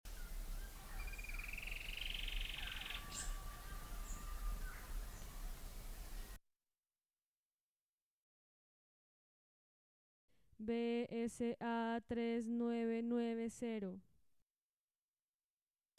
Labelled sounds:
Cherrie's Antwren (Myrmotherula cherriei)